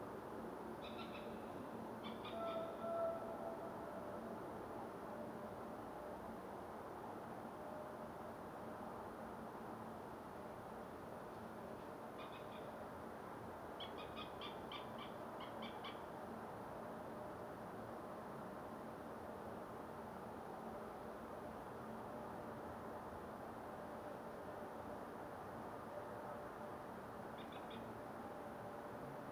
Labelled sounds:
Common Moorhen (Gallinula chloropus)
- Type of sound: nocturnal flight call
- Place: Poznań, Poznań, Wielkopolskie, Poland
- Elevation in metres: 80
- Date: 2023-04-29 02:30